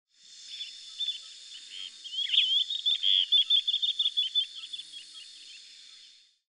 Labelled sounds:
Swallow-tailed Bee-eater (Merops hirundineus)
- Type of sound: song
- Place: North of Chiengi, Luapula province, Zambia
- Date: 2016-09-19 09:00